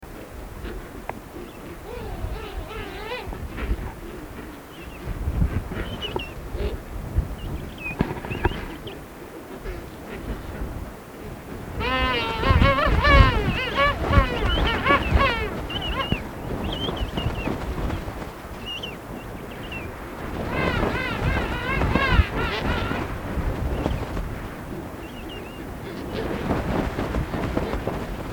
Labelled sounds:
King Penguin (Aptenodytes patagonicus)
- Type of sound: call
- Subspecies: patagonicus
- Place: Volunteer Point, Falkland Islands, United Kingdom
- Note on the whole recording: Previously published on AVoCet as AV7567. Certainty: 100%. ID determined by: seen. GPS: estimate from Wikipedia and Google Earth. digitized from cassette